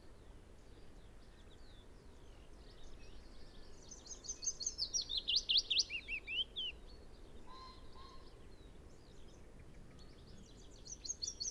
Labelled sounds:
Willow Warbler (Phylloscopus trochilus)
- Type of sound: song